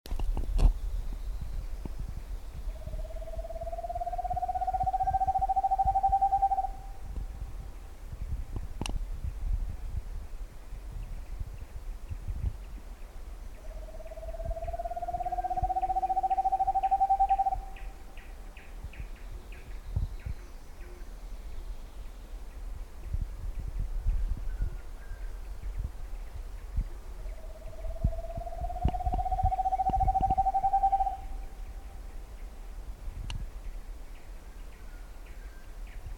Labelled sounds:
Undulated Antpitta (Grallaria squamigera)
- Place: SFF Iguaque, Colombia
- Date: 2001-06-11